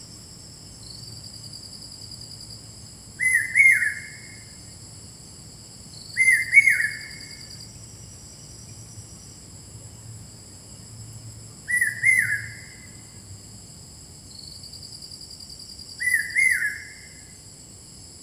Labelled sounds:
Common Hawk-Cuckoo (Hierococcyx varius)
- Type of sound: call